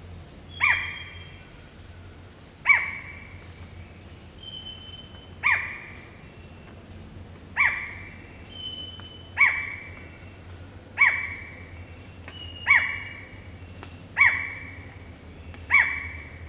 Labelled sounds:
Barred Forest Falcon (Micrastur ruficollis)
- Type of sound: song